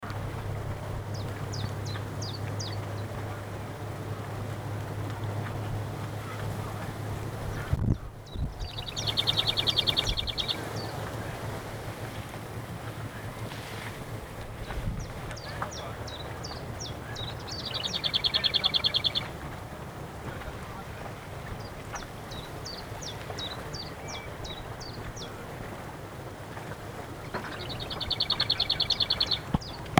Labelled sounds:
Lesser Whitethroat (Curruca curruca)
- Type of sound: song
- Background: Common chiffchaff (Phylloscopus collybita)
- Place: Herten, Roermond, Limburg, Netherlands
- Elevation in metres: 20
- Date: 2018-05-05 10:17